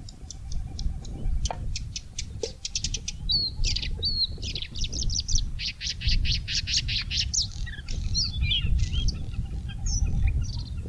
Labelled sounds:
Bluethroat (Luscinia svecica)
- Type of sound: song